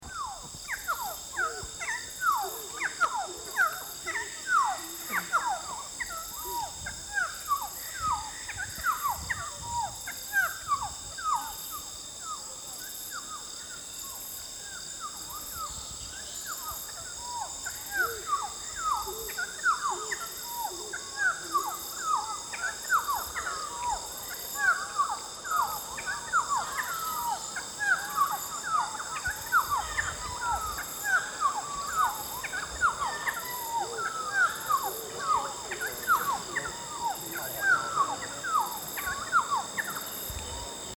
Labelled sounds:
New Guinea Friarbird (Philemon novaeguineae)
- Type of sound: call
- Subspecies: novaeguineae
- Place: Boys Town Road, Kiunga, Western Province, Papua New Guinea
- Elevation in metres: 60
- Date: 1996-08-04